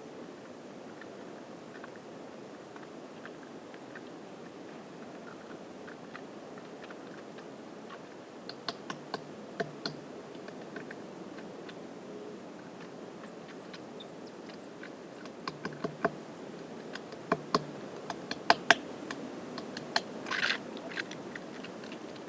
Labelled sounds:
Great Spotted Woodpecker (Dendrocopos major)
- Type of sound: call, subsong
- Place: Siebentischwald, Augsburg, Bavarian Swabia, Bavaria(negra I), Germany
- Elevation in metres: 500
- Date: 2016-01-17 12:00